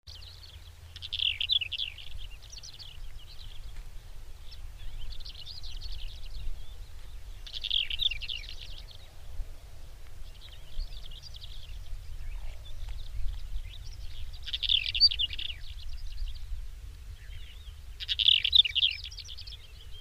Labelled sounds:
Western Black-eared Wheatear (Oenanthe hispanica)
- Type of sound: song
- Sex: male
- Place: el planerón, belchite, zaragoza, aragón, Spain
- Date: 2017-04-25
- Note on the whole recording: Grabado en una zona esteparia abrupta con algunos matorrales de buen tamaño